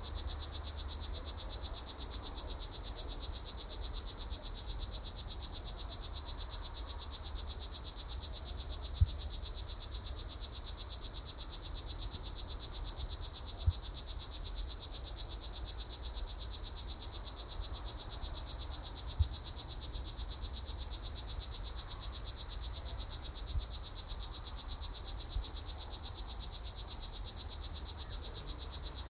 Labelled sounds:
River Warbler (Locustella fluviatilis)
- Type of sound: song